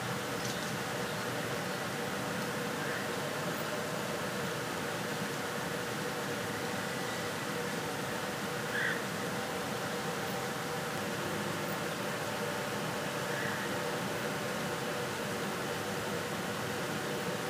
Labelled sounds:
Western Swamphen (Porphyrio porphyrio)
- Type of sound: nocturnal flight call
- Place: Montpellier, Hérault, Occitanie, France
- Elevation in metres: 40
- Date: 2023-10-24 03:58